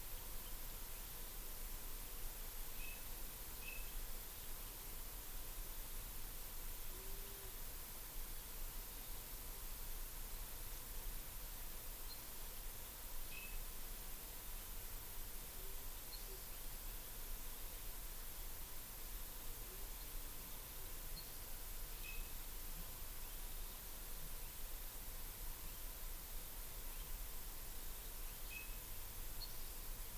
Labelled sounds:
Green-winged Teal (Anas carolinensis)
- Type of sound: call